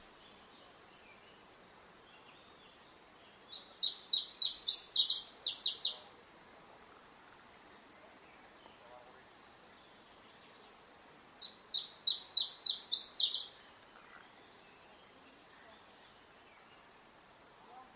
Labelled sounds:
Iberian Chiffchaff (Phylloscopus ibericus)
- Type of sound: song